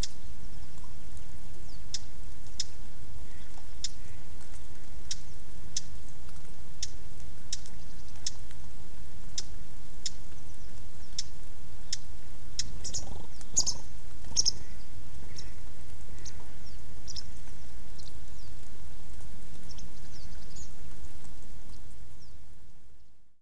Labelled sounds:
Lesser Whitethroat (Curruca curruca)
- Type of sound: call